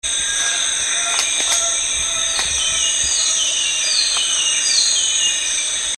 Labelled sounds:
Lyre-tailed Honeyguide (Melichneutes robustus)
- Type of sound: song
- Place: Korup National Park, Cameroon
- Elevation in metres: 100
- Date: 2012-03-30
- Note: Slightly distant bird doing song flight